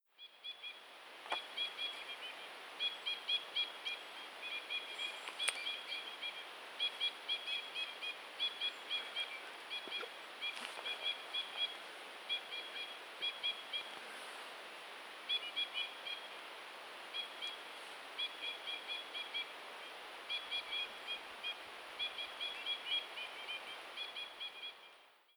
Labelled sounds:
Two-barred Crossbill (Loxia leucoptera)
- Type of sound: call
- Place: Punkaharju, Savonlinna, Southern Savonia, Finland
- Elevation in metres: 0
- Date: 2015-01-05 12:00
- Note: Group of 20 birds, feeding in spruces